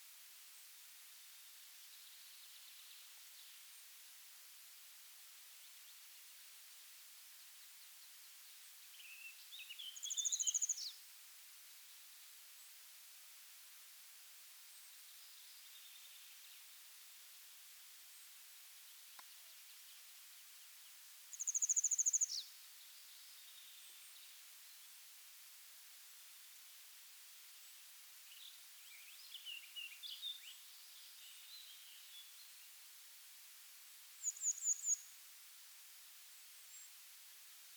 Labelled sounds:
Grey Wagtail (Motacilla cinerea)
- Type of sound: song